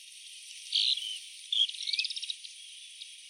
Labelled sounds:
Broad-billed Sandpiper (Calidris falcinellus)
- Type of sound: flight call
- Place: Ölands södra udde, Mörbylånga Municipality, Kalmar län, Sweden
- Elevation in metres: 0
- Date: 2022-07-28 21:00
- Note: Single bird flushed